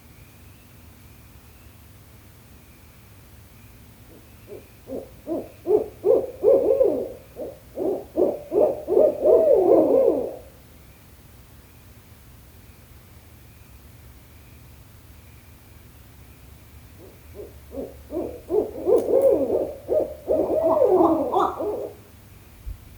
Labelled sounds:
Barred Owl (Strix varia)